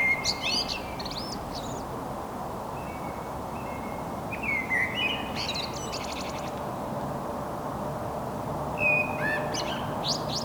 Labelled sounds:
Common Blackbird (Turdus merula)
- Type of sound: song